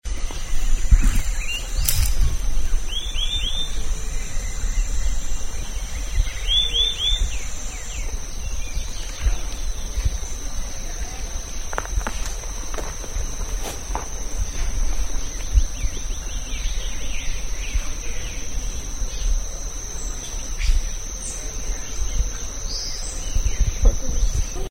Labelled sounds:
Velvet-fronted Euphonia (Euphonia concinna)
- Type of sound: song
- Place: La Vega, Colombia
- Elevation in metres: 1500
- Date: 2009-07-18 08:00